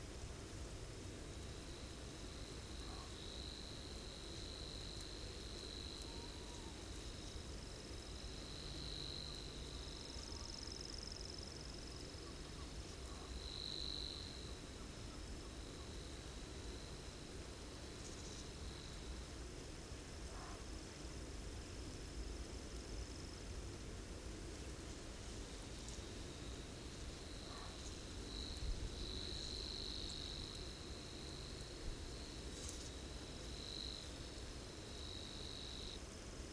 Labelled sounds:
Savi's Warbler (Locustella luscinioides)
- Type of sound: song
- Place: Wicken Fen, Cambridgeshire, England, United Kingdom
- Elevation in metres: 0
- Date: 2014-06-04 23:30
- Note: Recording amplified, little bit of wind